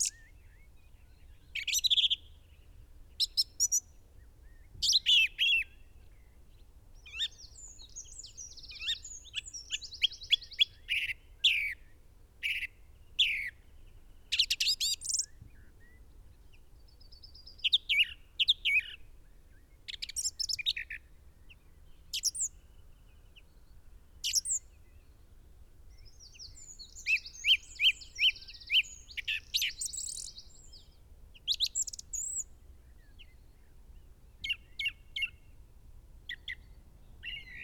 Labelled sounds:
Song Thrush (Turdus philomelos)
- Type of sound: song